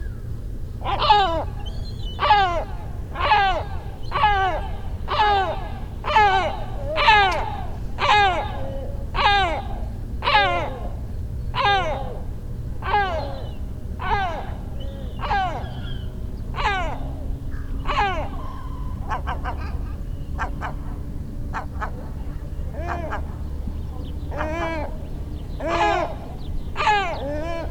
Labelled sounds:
Great Black-backed Gull (Larus marinus)
- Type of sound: call
- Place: Le Lenigo (near Le Croisic), Loire-Atlantique, Pays de la Loire, France
- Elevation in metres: 0
- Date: 2016-07-30 08:30
- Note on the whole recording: Recorded with Tascam DR05 and amplified parabole Wildtronics, mono model - Normalized with Audacity - 44 - LE CROISIC, port - Sea side, flying - 01/08/2016 8h33 AM